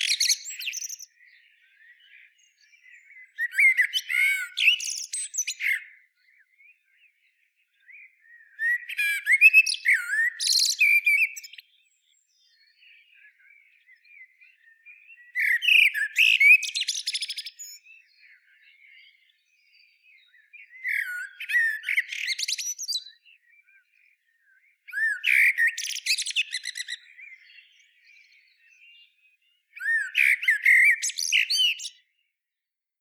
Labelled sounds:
Common Blackbird (Turdus merula)
- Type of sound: song